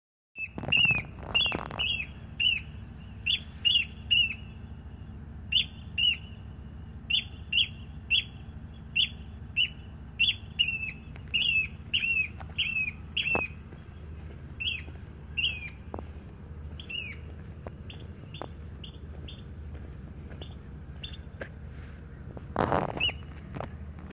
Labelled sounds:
Eurasian Oystercatcher (Haematopus ostralegus)
- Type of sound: alarm call
- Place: Büsum Helgoland-Kai (near Büsum), Schleswig-Holstein, Germany
- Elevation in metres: 0
- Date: 2019-06-21 12:20
- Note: Adult bird intensively warning because a fledgling is nearby. A strongly frequented area -- port facilities